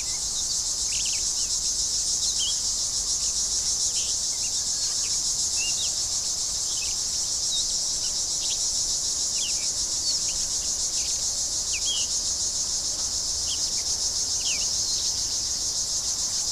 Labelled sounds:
Rufous-tailed Scrub Robin (Cercotrichas galactotes)